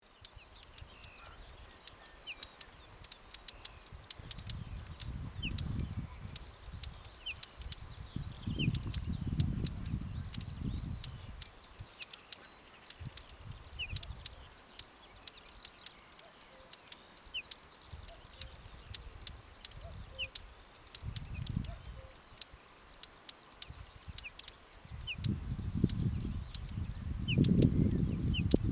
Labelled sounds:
Whinchat (Saxicola rubetra)
- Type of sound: song
- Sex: male
- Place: Toky, Pidvolochys'kyi district, Ternopil's'ka oblast, Ukraine
- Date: 2018-06-21 19:49